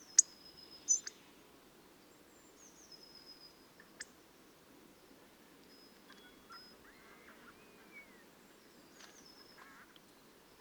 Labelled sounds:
Hawfinch (Coccothraustes coccothraustes)